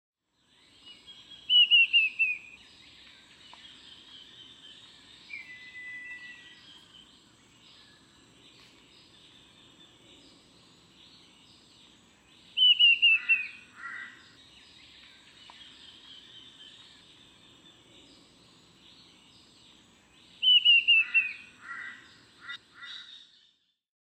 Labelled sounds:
Little Bronze Cuckoo (Chrysococcyx minutillus)